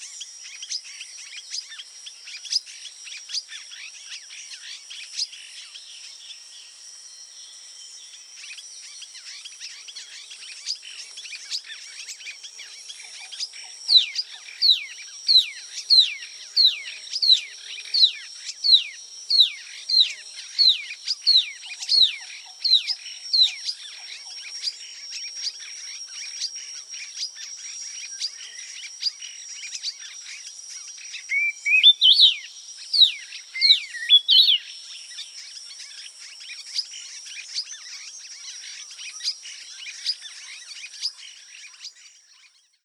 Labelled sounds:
White-chested Babbler (Pellorneum rostratum)
- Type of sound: call, song
- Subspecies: rostratum
- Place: Taman Negara National Park, Malaysia
- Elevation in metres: 110
- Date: 1988-03-06 10:00
- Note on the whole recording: small flock, foraging at river bank